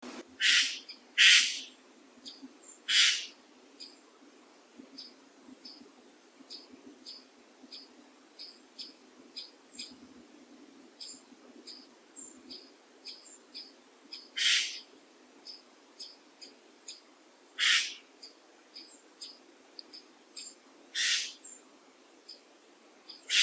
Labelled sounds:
Eurasian Jay (Garrulus glandarius)
- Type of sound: alarm call
- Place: Augsburg, Siebenbrunn-Süd north, Germany
- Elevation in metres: 500
- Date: 2017-10-13 17:00